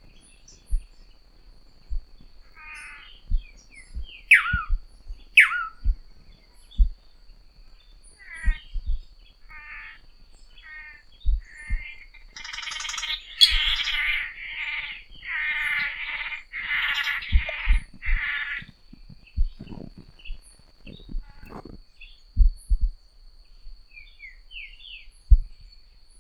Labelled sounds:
Blue Manakin (Chiroxiphia caudata)